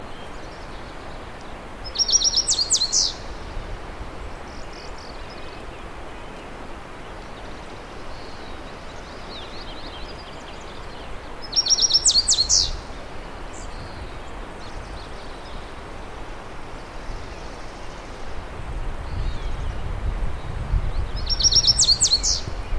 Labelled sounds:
Lazuli Bunting (Passerina amoena)
- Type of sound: song
- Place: Storrie Fire, Plumas County, California, United States
- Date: 2010-06-26 07:09
- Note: Habitat: Whitethorn shrub field